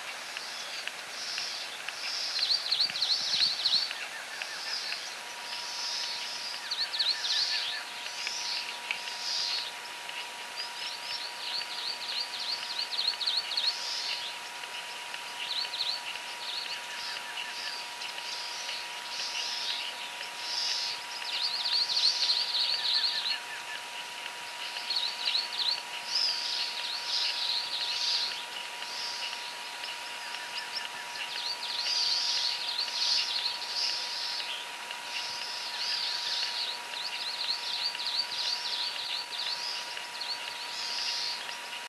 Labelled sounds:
Rufous-crowned Greenlet (Hylophilus poicilotis)